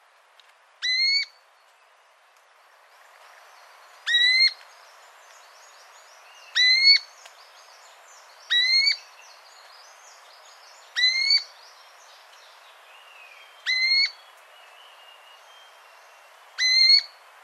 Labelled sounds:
Rufous Spinetail (Synallaxis unirufa)
- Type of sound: call
- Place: Zamora-Chinchipe: Tapichalaca reserve, Ecuador
- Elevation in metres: 2500
- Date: 2015-07-17 08:30